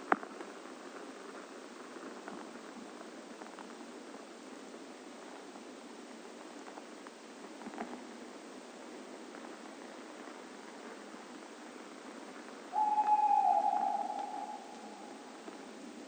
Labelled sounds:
Tawny Owl (Strix aluco)
- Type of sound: call